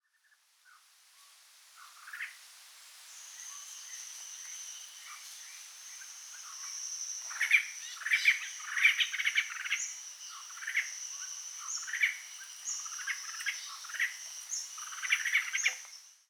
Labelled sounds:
Collared Babbler (Gampsorhynchus torquatus)
- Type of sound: call
- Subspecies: torquatus
- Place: Tambon Mae Ai, Amphoe Mae Ai, Chang Wat Chiang Mai, Thailand
- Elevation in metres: 1400
- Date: 2021-12-25 09:30